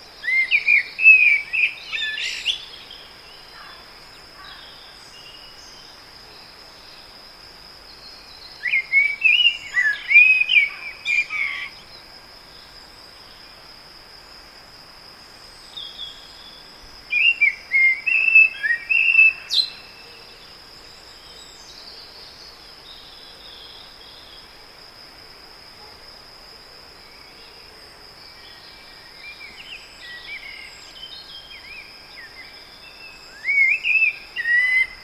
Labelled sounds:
Common Blackbird (Turdus merula)
- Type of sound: song